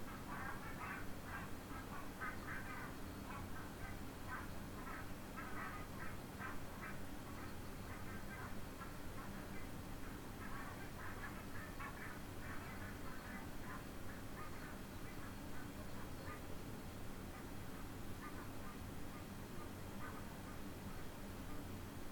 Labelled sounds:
Barnacle Goose (Branta leucopsis)
- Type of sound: nocturnal flight call